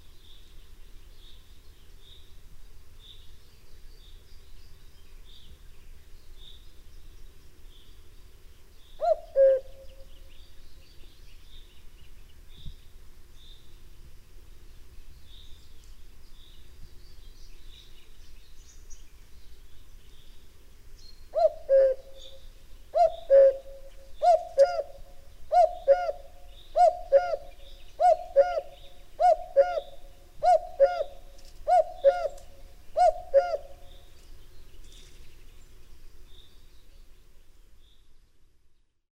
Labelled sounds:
Common Cuckoo (Cuculus canorus)
- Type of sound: song